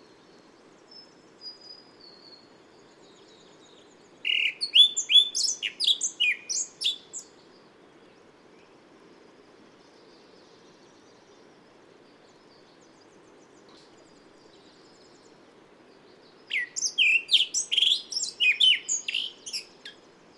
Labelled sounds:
Himalayan Thrush (Zoothera salimalii)
- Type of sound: song